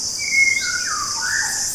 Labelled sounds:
Andaman Shama (Copsychus albiventris)
- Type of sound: song
- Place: Manipur NP (aka Mt Harriet) - summit, India
- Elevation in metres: 360
- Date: 2022-03-14 12:30